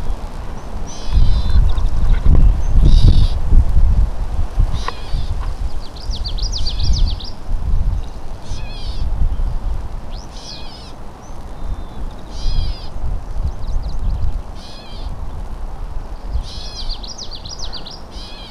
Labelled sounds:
Grey Catbird (Dumetella carolinensis)
- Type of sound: call